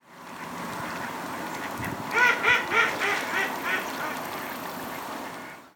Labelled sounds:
Mallard (Anas platyrhynchos)
- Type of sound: call, song
- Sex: female, male
- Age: adult
- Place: S Cape May Meadows, Cape May Cty, New Jersey, United States
- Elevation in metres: 0
- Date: 2019-10-21 14:18
- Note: Natural vocalizations from flock of birds on water. Song (laugh) and call